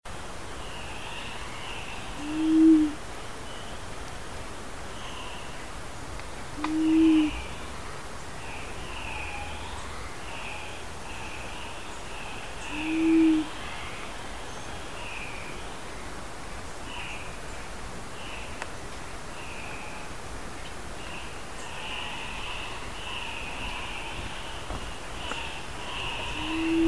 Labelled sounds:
White-throated Quail-Dove (Zentrygon frenata)
- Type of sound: song
- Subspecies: bourcieri
- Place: Imbabura: Hda La Florida, Ecuador
- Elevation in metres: 1880
- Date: 2016-11-18 06:50